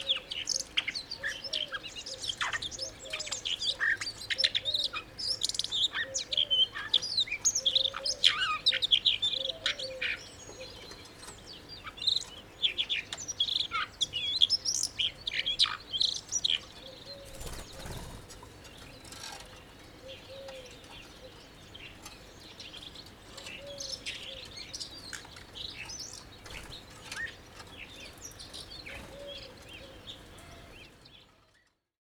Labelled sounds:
Alpine Accentor (Prunella collaris)
- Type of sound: subsong